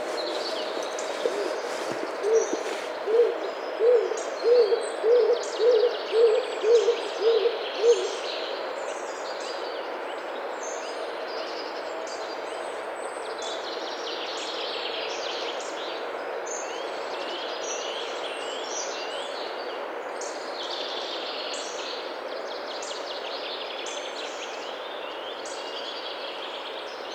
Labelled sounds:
Stock Dove (Columba oenas)
- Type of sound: song
- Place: Wetteraukreis (near Bad Vilbel), Darmstadt, Hessen, Germany
- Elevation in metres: 150
- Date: 2021-03-23 11:45